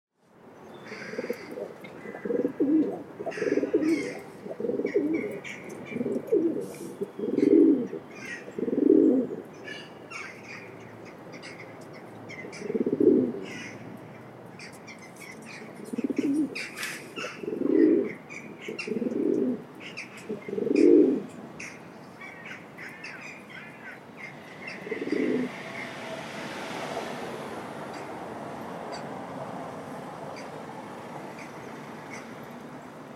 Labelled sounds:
Rock Dove (Columba livia)
- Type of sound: call, song
- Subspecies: domestica